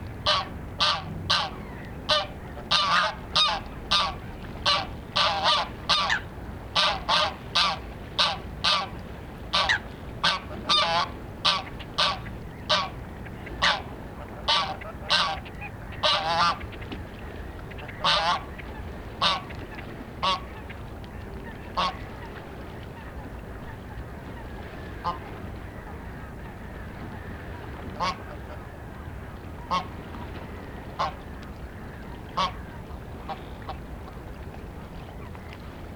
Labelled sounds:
Greylag Goose (Anser anser)
- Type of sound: call
- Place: Gemeinde Hard (near Fußach), Bregenz, Vorarlberg, Austria
- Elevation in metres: 400
- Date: 2021-03-12 12:00
- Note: two birds, presumably male and female